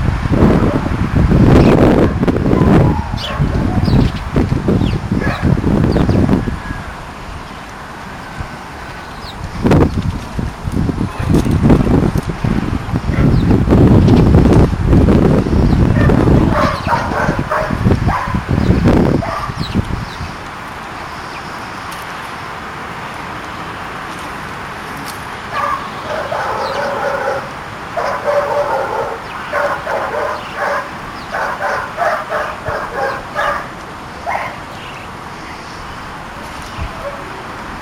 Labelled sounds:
House Sparrow (Passer domesticus)
- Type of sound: call